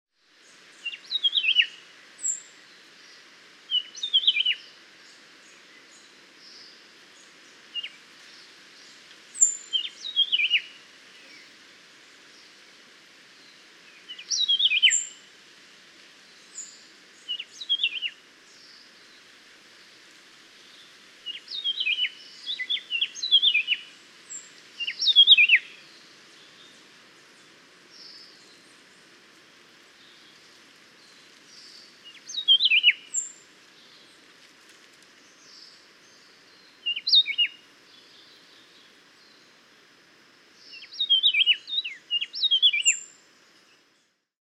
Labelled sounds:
Buff-throated Saltator (Saltator maximus)
- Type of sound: song
- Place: Altos del Maria area, Panama
- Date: 2015-02-26 7:30